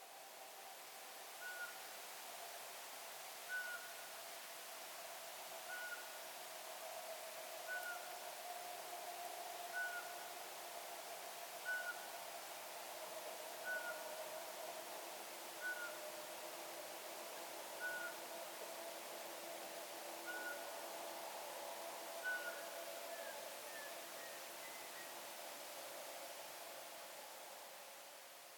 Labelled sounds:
Eurasian Pygmy Owl (Glaucidium passerinum)
- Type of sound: duet
- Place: Gmina Milówka (near Kamesznica), Żywiec County, Silesian Voivodeship, Poland
- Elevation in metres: 700
- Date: 2022-12-08 7:00